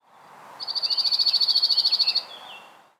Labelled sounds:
Cirl Bunting (Emberiza cirlus)
- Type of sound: song
- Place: Puycelsi, Tarn, Occitanie, France
- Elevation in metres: 190
- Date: 2017-04-15 13:10
- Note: High-pass filter (1250Hz, 6dB)